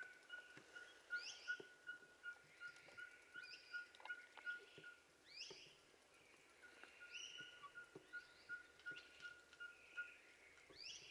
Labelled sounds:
Nutting's Flycatcher (Myiarchus nuttingi)
- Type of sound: dawn song